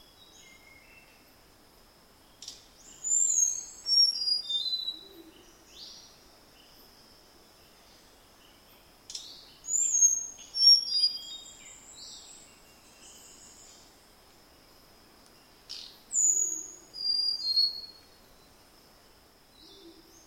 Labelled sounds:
White-throated Jungle Flycatcher (Vauriella albigularis)
- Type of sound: song